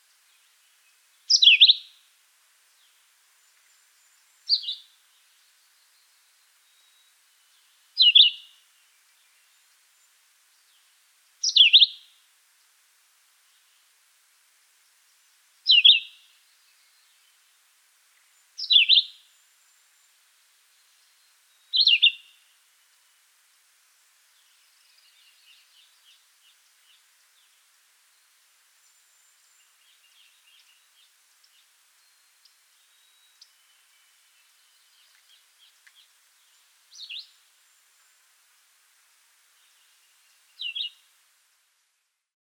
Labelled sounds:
Philadelphia Vireo (Vireo philadelphicus)